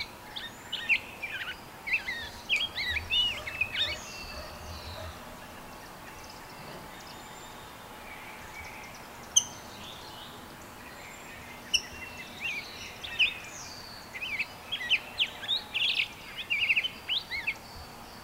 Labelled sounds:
Rose-breasted Grosbeak (Pheucticus ludovicianus)